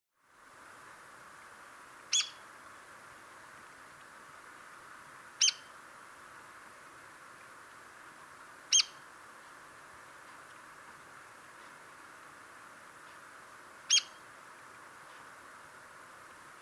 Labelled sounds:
Arizona Woodpecker (Leuconotopicus arizonae)
- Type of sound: call
- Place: Road 42D, Chiricahua Mountains, Arizona, United States
- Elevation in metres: 2400
- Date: 2013-04-22 08:48